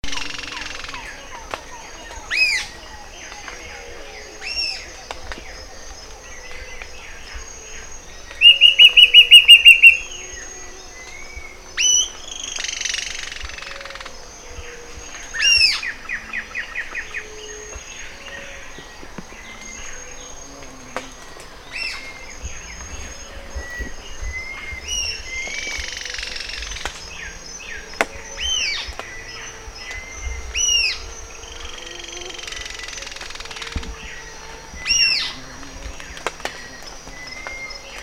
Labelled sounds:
East Amazonian Fire-eye (Pyriglena leuconota)
- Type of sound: call
- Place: Parauapebas, Parauapebas, Pará, Brazil
- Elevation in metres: 170
- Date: 2015-02-09 07:30